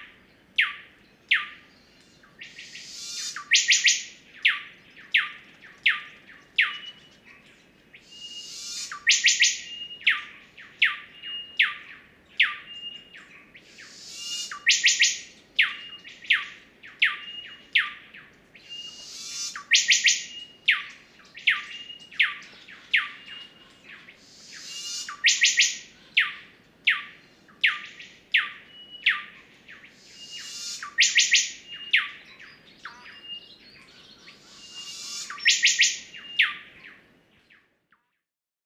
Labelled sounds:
Regent Whistler (Pachycephala schlegelii)
- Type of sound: song